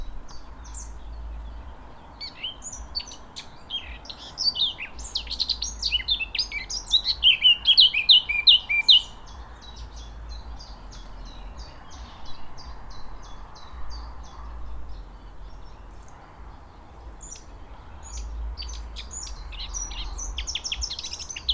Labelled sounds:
Eurasian Blackcap (Sylvia atricapilla)
- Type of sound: song
- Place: Tiebelmündung, Steindorf am Ossiacher See, Feldkirchen, Kärnten, Austria
- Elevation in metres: 500
- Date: 2020-06-17 19:50